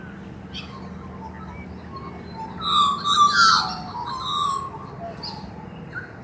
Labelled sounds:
Australian Magpie (Gymnorhina tibicen)
- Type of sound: song
- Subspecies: tibicen
- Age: adult
- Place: Aspley, Brisbane City, Queensland, Australia
- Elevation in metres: 30
- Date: 2020-06-18 07:07